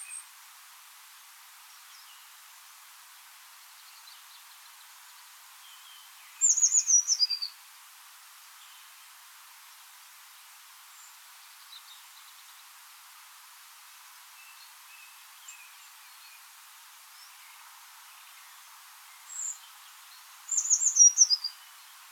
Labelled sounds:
Eurasian Blue Tit (Cyanistes caeruleus)